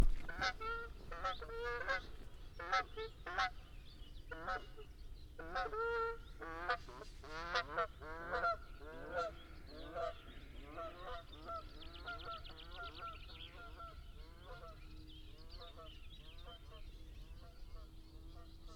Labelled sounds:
Canada Goose (Branta canadensis)
- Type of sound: call, flight call, wing beats
- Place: Mendip District (near Westhay), Somerset, England, United Kingdom
- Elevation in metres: 0
- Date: 2017-05-13 06:54
- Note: Canada geese calls ... not filtered ... parabolic ... background noise